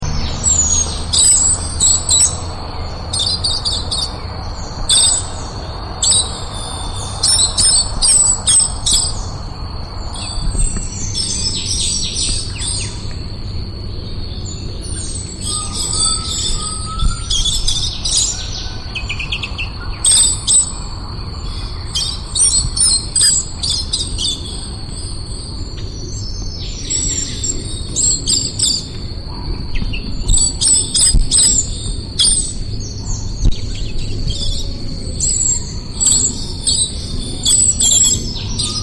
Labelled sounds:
Blacksmith Thrush (Turdus subalaris)
- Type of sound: song
- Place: Goiânia, Goiás., Brazil
- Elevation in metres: 610
- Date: 2009-09-06 05:50